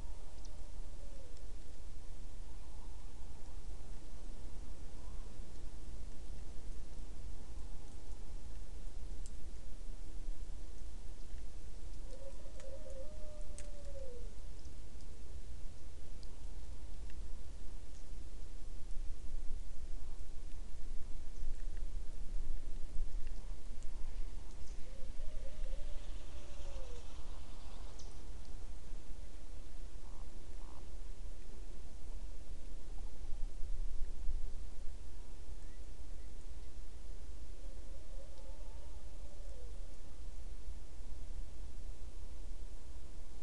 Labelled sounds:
Eurasian Woodcock (Scolopax rusticola)